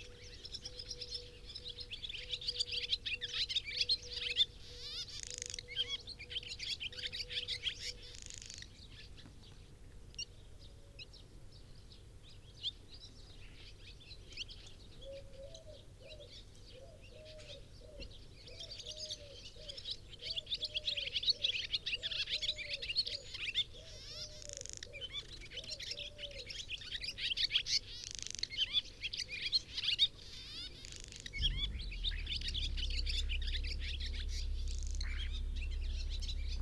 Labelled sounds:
Barn Swallow (Hirundo rustica)
- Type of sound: song